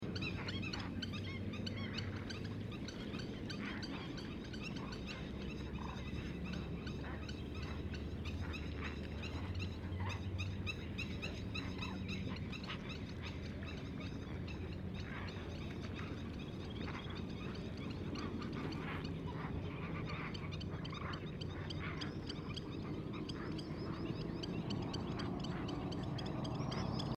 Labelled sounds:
Lesser Flamingo (Phoeniconaias minor)
- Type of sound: call
- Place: Alsohilah, Ahad Al Masarihah, Jazan Province, Saudi Arabia
- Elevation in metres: 0
- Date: 2022-08-20 09:30